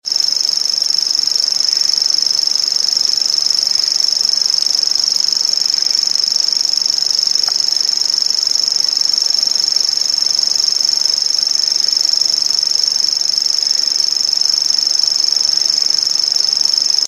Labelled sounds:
Common Grasshopper Warbler (Locustella naevia)
- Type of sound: song
- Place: Myksvoll, Lindaas, Hordaland, Norway
- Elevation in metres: 20
- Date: 2011-05-10 00:01